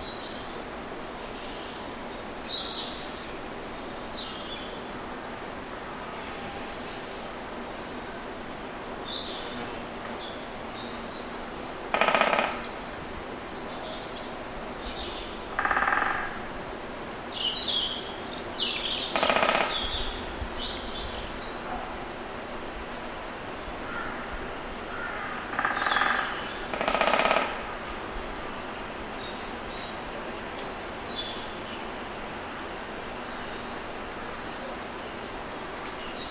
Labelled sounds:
Great Spotted Woodpecker (Dendrocopos major)
- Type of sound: drumming